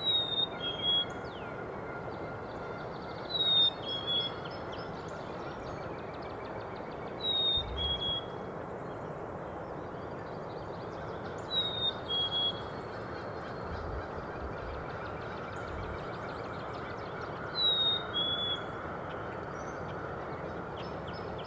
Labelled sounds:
Black-capped Chickadee (Poecile atricapillus)
- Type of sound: song